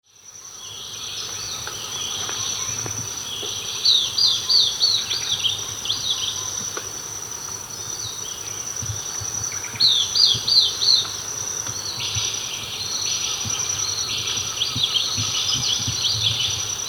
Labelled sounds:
Grey-breasted Flycatcher (Lathrotriccus griseipectus)
- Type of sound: song
- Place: Pichincha: Río Silanche N Simón Bolívar, Ecuador
- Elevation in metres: 450
- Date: 1996-10-15 07:20